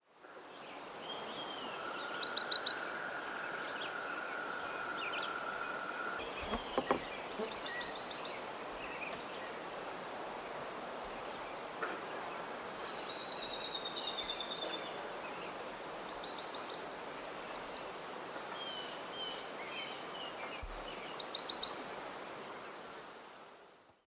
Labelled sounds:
Nashville Warbler (Leiothlypis ruficapilla)
- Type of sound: song
- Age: adult
- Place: Little Kennebago Lake, Franklin Co., Maine, United States
- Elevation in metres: 550
- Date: 2017-06-09 16:10
- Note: natural vocalization along lake edge